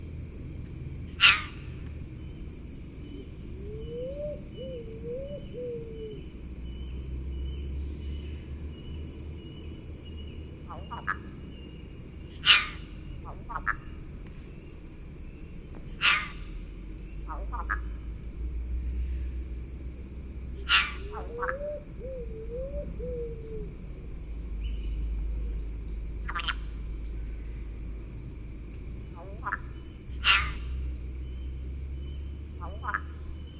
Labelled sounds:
Yellow-faced Myna (Mino dumontii)
- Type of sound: call
- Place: Sorong Timur, Kota Sorong, Papua Barat, Indonesia
- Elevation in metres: 140
- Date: 2017-09-09 14:00